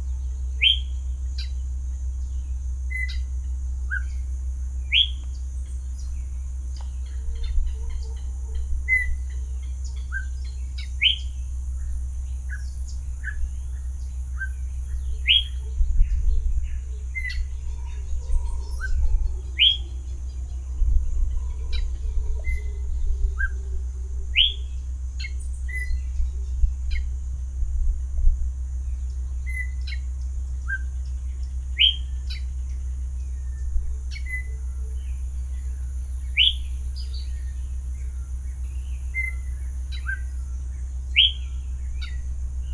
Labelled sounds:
Black-striped Sparrow (Arremonops conirostris)
- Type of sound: song